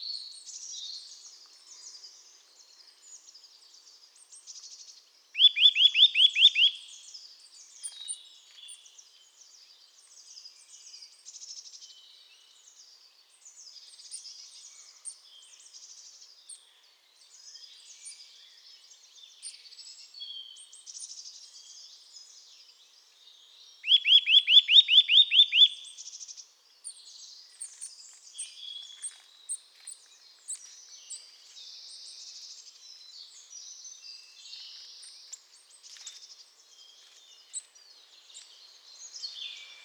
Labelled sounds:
Eurasian Nuthatch (Sitta europaea)